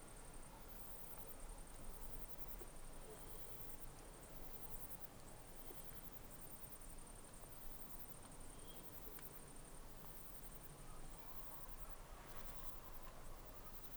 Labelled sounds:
Platycleis intermedia
- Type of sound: calling song